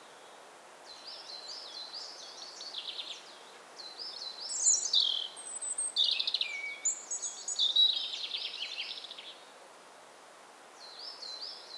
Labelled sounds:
European Robin (Erithacus rubecula)
- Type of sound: song